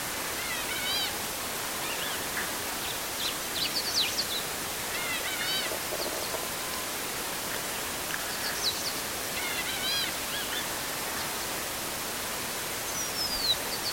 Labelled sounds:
Cinnamon-breasted Bunting (Emberiza tahapisi)
- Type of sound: call
- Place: Graaff-Reinet, Western District, Eastern Cape, South Africa
- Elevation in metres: 1300
- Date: 2018-05-31 09:00